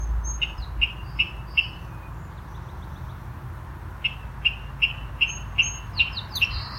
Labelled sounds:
Virginia Rail (Rallus limicola)
- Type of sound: call
- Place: Highway 101 at Discovery Bay Store (near Discovery Bay), Jefferson County, Washington, United States
- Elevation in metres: 0
- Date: 2023-04-24 15:30
- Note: Noise reduced and amplified in Audacity. In very small marshy area at entrance to the Olympic Discovery Trail. Individual has been here a couple weeks